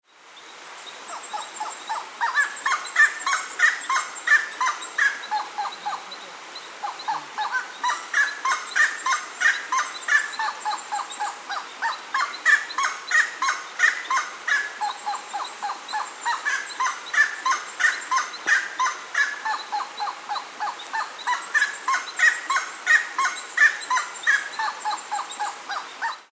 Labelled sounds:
Grey-cowled Wood Rail (Aramides cajaneus)
- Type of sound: song
- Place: Parque De La Vida, Armenia, Quindío, Colombia @ (4.548, -75.6604), Colombia
- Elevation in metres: 1500
- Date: 2019-12-23 15:00